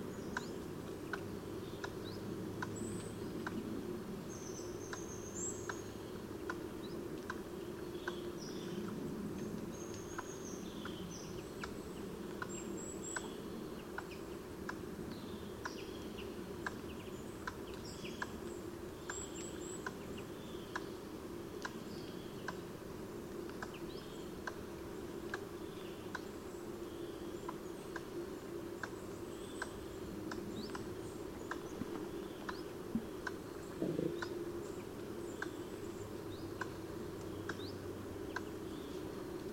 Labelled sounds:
Goldcrest (Regulus regulus)
- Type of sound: call